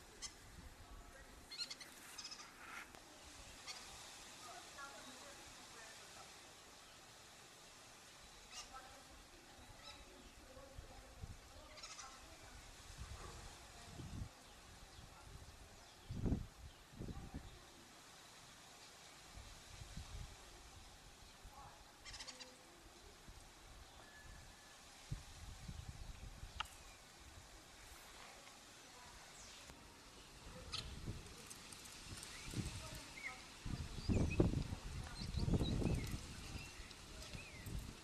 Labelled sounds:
Common Starling (Sturnus vulgaris)
- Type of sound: call